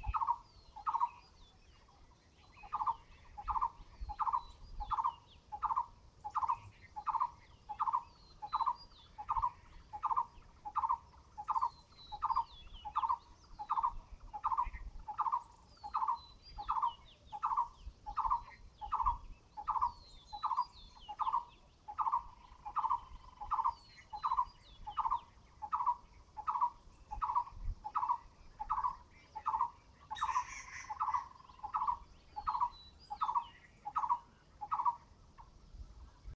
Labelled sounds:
Blue-throated Barbet (Psilopogon asiaticus)